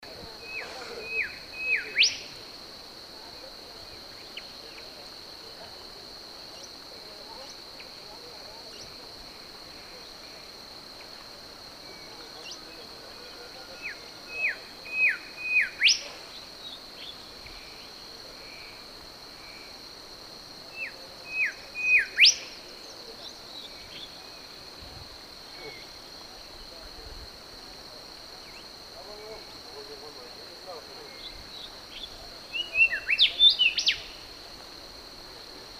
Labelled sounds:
Black-headed Whistler (Pachycephala monacha)
- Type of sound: song
- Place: Kama Village (Anji Valley) nr Mt Hagen Enga province, Papua New Guinea
- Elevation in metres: 1500
- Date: 2009-08-07 09:00